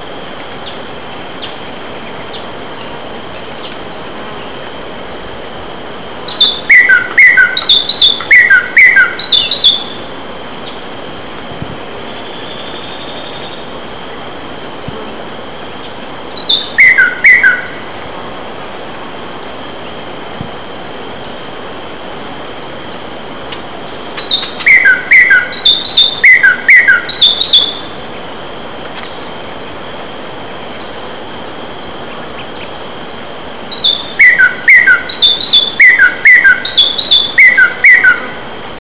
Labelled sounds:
Long-billed Wren (Cantorchilus longirostris)